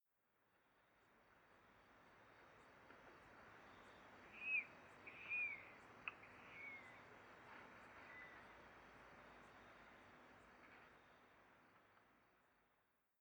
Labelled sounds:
Water Rail (Rallus aquaticus)
- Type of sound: call, song
- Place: Achaia, Western Greece, Peloponnisos Dytiki Ellada ke Ionio, Greece
- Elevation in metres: 0
- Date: 2017-08-02 23:34